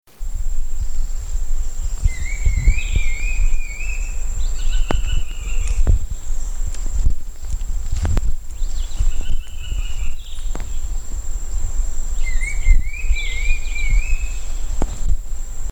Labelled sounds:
Rufous-browed Peppershrike (Cyclarhis gujanensis)
- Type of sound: song
- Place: Rio Palenque, Patricia Pilar, Pichincha, Ecuador
- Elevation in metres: 200
- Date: 2003-11-08 17:00
- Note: 90% certainity, bird not seen